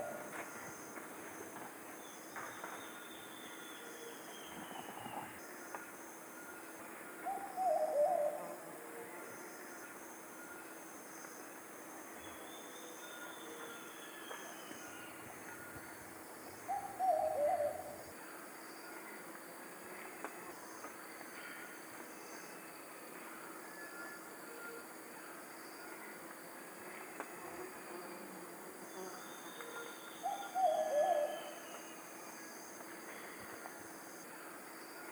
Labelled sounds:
Plumbeous Pigeon (Patagioenas plumbea)
- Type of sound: song